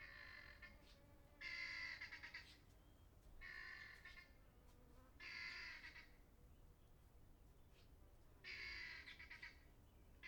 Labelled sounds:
Helmeted Guineafowl (Numida meleagris)
- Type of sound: alarm call